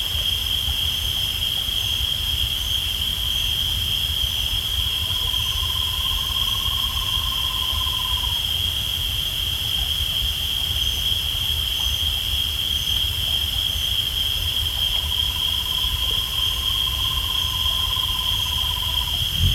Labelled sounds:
Buff-fronted Owl (Aegolius harrisii)
- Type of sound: song